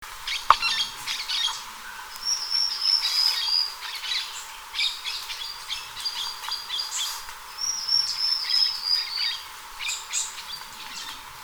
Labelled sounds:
Pileated Parrot (Pionopsitta pileata)
- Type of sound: flight call
- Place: São Miguel Arcanjo, São Paulo, Brazil
- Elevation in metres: 800
- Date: 2017-10-24 07:00
- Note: FCF2336 - Fonoteca Casa da Floresta